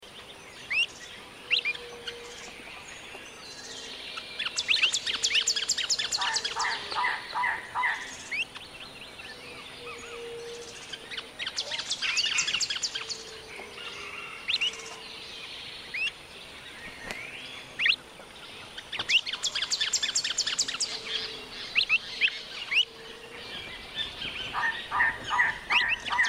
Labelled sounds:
Nutting's Flycatcher (Myiarchus nuttingi)
- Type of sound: begging call, call
- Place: El Izote, Nayarit, Mexico
- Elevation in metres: 70
- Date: 2014-05-07 09:58